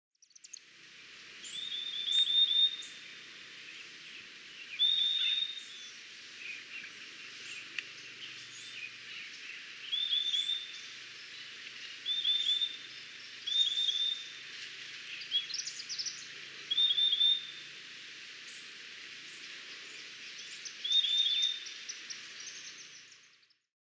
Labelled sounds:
Purple-throated Euphonia (Euphonia chlorotica)
- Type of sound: call
- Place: Calilegua NP, Jujuy, Argentina
- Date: 2013-10-20 16:00